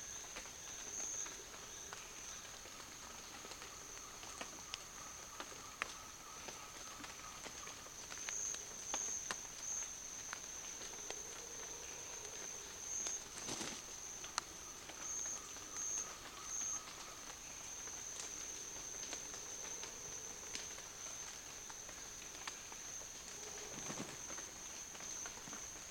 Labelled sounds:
Salvin's Curassow (Mitu salvini)
- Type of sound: call